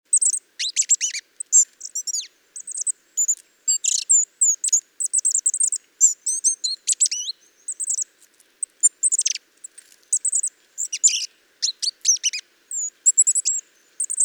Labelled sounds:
Goldcrest (Regulus regulus)
- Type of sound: song
- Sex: male
- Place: Gmina Sztabin (near Wilkownia), augustowski, podlaskie, Poland
- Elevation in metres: 130
- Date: 2018-03-25 11:00